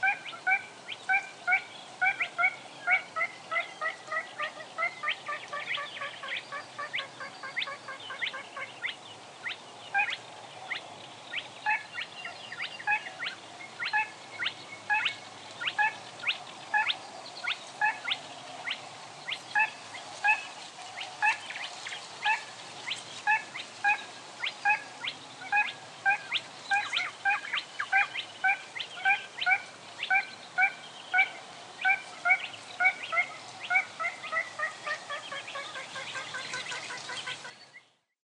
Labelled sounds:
Little Crake (Zapornia parva)
- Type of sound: song